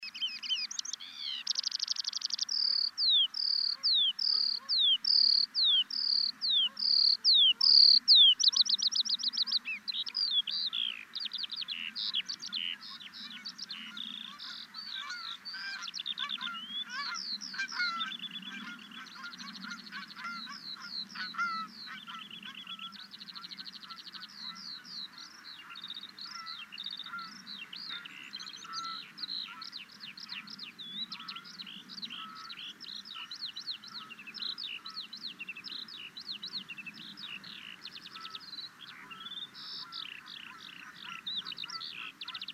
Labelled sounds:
Eurasian Skylark (Alauda arvensis)
- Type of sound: song
- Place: Hengstdijk, Hulst, Zeeland, Netherlands
- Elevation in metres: 0
- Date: 2019-03-20 13:00